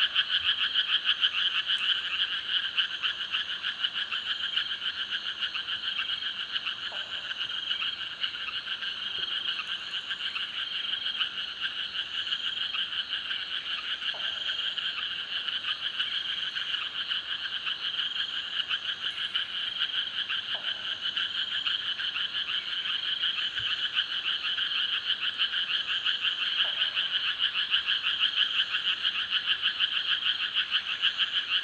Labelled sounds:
Broad-palmed Frog (Litoria latopalmata)
- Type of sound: advertisement call